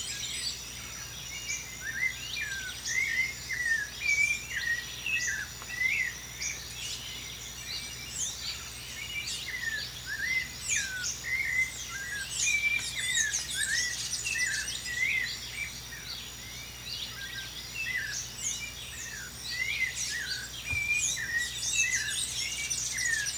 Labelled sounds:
Dagua Thrush (Turdus daguae)
- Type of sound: song